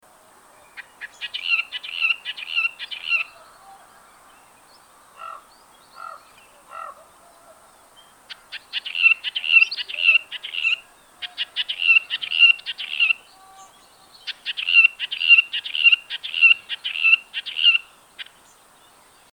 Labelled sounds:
Cape Batis (Batis capensis)
- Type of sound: song
- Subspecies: sola
- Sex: female
- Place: Chelinda camp area, Nyika NP, Rumphi, Northern Region, Malawi
- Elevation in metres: 2300
- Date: 2023-10-05
- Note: song?